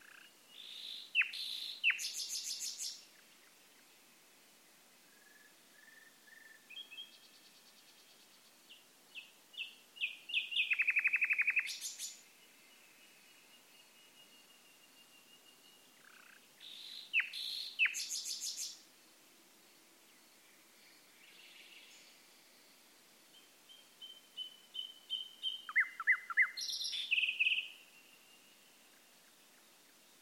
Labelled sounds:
Common Nightingale (Luscinia megarhynchos)
- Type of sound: song